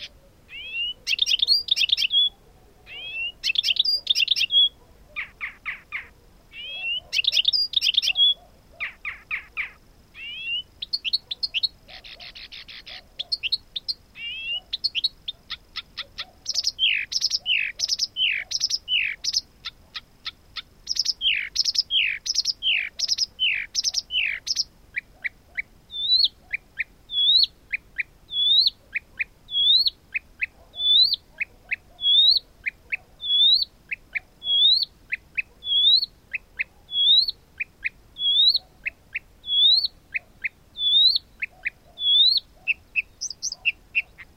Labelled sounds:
Blyth's Reed Warbler (Acrocephalus dumetorum)
- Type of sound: song